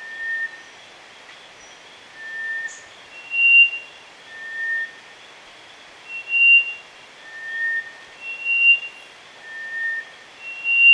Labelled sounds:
Chestnut-breasted Wren (Cyphorhinus thoracicus)
- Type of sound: song